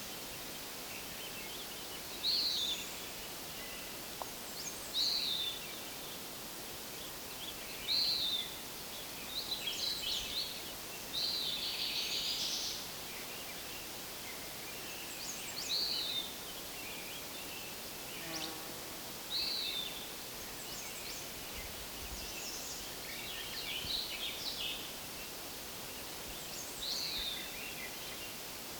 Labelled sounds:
Western Wood Pewee (Contopus sordidulus)
- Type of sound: song
- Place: Big Prairie, GNP, Flathead County, Montana, United States
- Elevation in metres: 1100
- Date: 2017-06-16 14:17